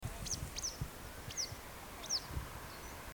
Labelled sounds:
Eastern Yellow Wagtail (Motacilla tschutschensis)
- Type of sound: flight call
- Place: Burravoe, Shetland Islands, Scotland, United Kingdom
- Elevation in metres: 20
- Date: 2009-10-04 18:00
- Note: 1st Winter Eastern Yellow Wagtail, and the call confirmed as such by Magnus Robb